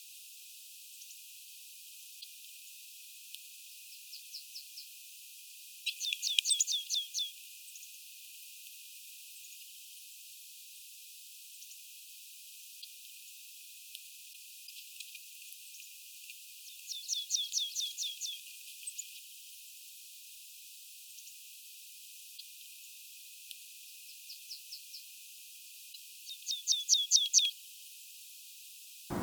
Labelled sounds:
White-capped Bunting (Emberiza stewarti)
- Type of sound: song